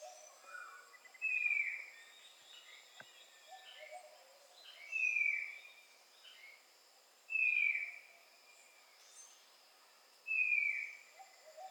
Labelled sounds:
Slaty-capped Shrike-Vireo (Vireolanius leucotis)
- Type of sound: song